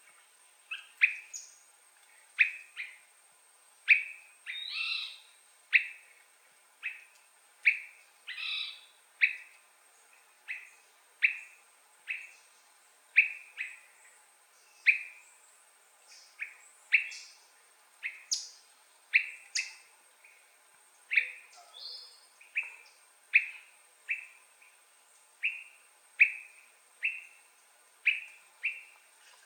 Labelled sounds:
Swainson's Thrush (Catharus ustulatus)
- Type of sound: call